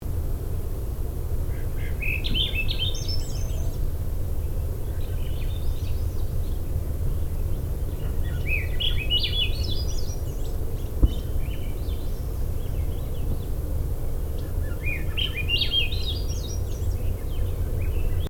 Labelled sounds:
Least Flycatcher (Empidonax minimus)
- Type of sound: song
- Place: Wood Buffalo (near Fort McMurray), Division No. 16, Alberta, Canada
- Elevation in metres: 260
- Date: 2016-06-14 06:00
- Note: Behind SWTH between 4th sec to 8 sec, swallow like - Cliff Swallow?